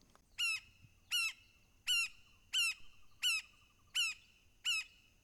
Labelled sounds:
Fernandina's Flicker (Colaptes fernandinae)
- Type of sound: call
- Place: Soplillar, Matanzas Province, Cuba
- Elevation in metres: 10
- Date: 2006-01-24 09:00